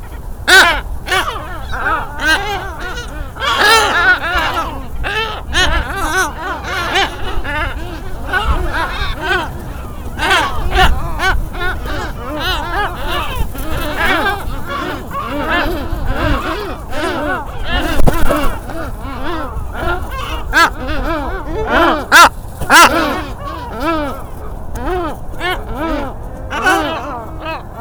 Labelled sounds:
Pallas's Gull (Ichthyaetus ichthyaetus)
- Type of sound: call